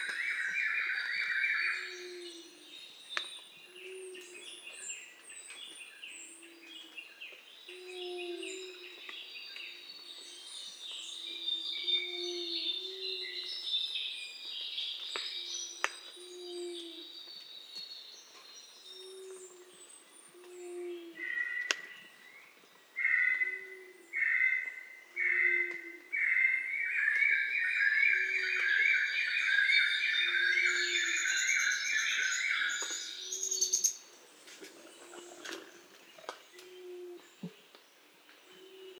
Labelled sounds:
Singing Quail (Dactylortyx thoracicus)
- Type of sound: song